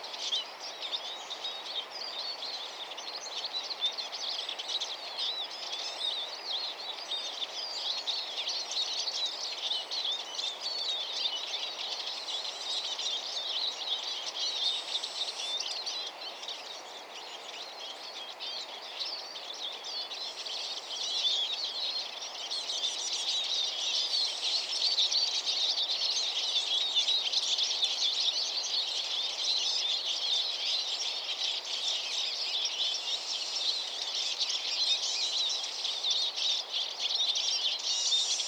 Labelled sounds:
Eurasian Siskin (Spinus spinus)